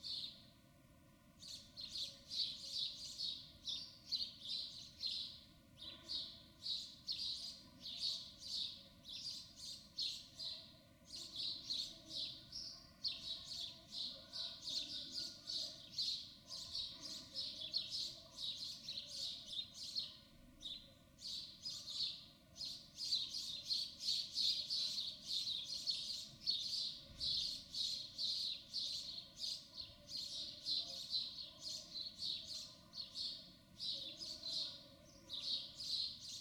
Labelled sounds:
House Sparrow (Passer domesticus)